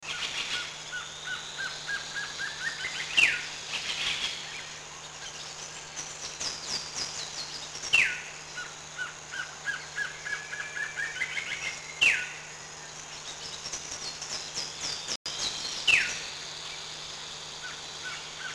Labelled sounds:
Black-crested Antshrike (Sakesphorus canadensis)
- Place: Delta Orinoco Cano Guacajara Abujene Camp, Venezuela
- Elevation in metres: 5
- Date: 2011-08-28